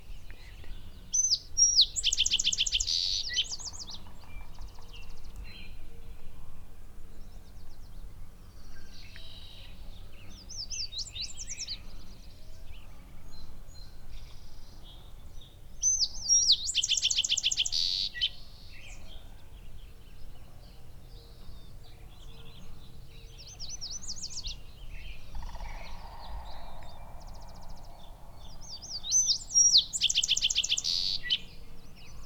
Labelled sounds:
Song Sparrow (Melospiza melodia)
- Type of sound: song
- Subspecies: montana
- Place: Carman Valley, Sierra County, California, United States
- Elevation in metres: 1520
- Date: 2010-06-14 06:40